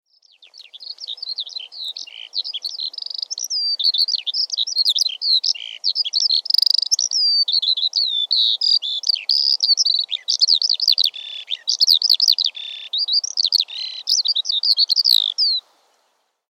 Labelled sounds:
Eurasian Skylark (Alauda arvensis)
- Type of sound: song
- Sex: male
- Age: adult
- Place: O Rodicio, Maceda, Ourense, Galicia, Spain
- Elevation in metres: 950
- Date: 2023-04-04 17:00
- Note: Song in descending flight